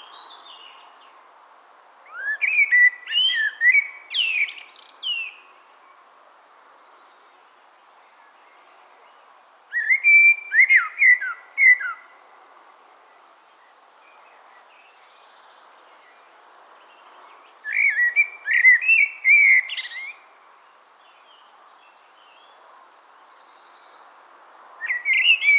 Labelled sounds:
Common Blackbird (Turdus merula)
- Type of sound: song